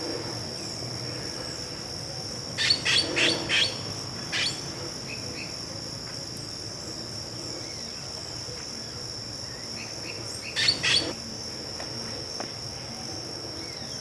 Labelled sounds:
Blue-headed Parrot (Pionus menstruus)
- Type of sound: call
- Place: Aguirre, Montalban, Carabobo, Venezuela
- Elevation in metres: 950
- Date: 2008-04-05 17:30